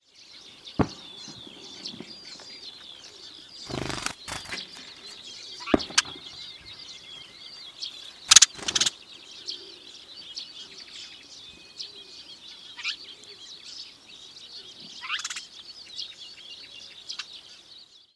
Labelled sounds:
House Sparrow (Passer domesticus)
- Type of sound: call, flight call, wing beats
- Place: Marais de Remoules (Camargue), Arles, Bouches-du-Rhone, France
- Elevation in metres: 0
- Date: 2020-06-01 07:00
- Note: on the micro